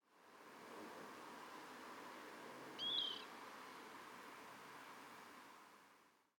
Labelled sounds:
Water Rail (Rallus aquaticus)
- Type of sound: nocturnal flight call
- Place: El Baix Camp (near Riudecols), Tarragona, Catalunya, Spain
- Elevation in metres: 320
- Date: 2021-10-08 06:30